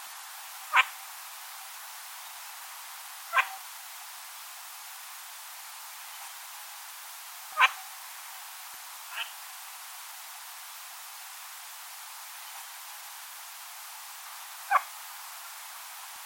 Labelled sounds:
Eurasian Teal (Anas crecca)
- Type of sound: call
- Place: Viellenave-d'Arthez, Pyrénées-Atlantiques, Aquitaine, France
- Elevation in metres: 150
- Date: 2016-08-24 09:00